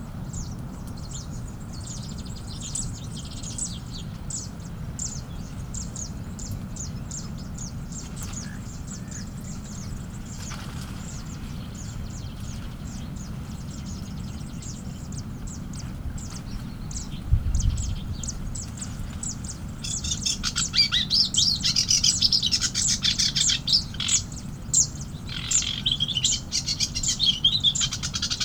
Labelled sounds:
Sedge Warbler (Acrocephalus schoenobaenus)
- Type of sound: song